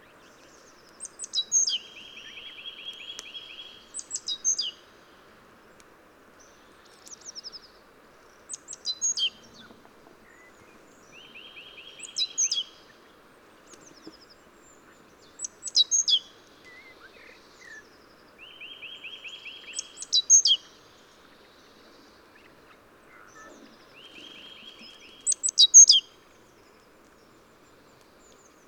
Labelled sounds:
Great Tit (Parus major)
- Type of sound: song